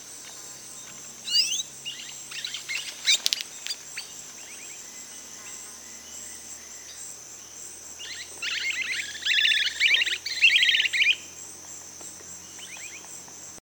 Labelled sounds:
Yellow-throated Flycatcher (Conopias parvus)